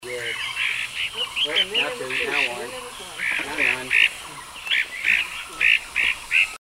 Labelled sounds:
Flavescent Bulbul (Pycnonotus flavescens)
- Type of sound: call
- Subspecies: vividus
- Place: Kaeng Krachan National Park, KM 26-29, Phetchaburi, Thailand
- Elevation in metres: 750
- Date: 2012-01-25